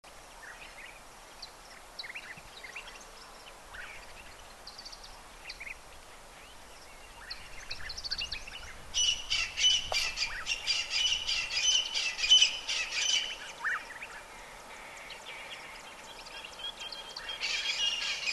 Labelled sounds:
Crested Francolin (Ortygornis sephaena)
- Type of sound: call
- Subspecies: grantii
- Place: north of Lk Mburo NP, Uganda
- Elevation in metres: 1310
- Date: 2015-09-09 18:07
- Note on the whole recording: Some handling and wind noise; source bird also somewhat out of focus